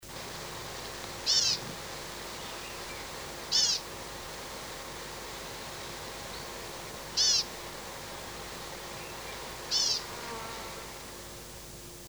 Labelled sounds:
Tropical Gnatcatcher (Polioptila plumbea)
- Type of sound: call
- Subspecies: bilineata
- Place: Piura: Naupés, Peru
- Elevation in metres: 250
- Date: 1983-08-29